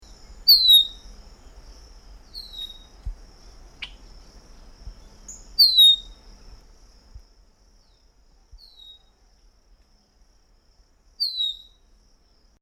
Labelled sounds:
Red-winged Blackbird (Agelaius phoeniceus)
- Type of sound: call
- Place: Celestun, Yucatan, Mexico
- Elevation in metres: 20
- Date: 2007-06-15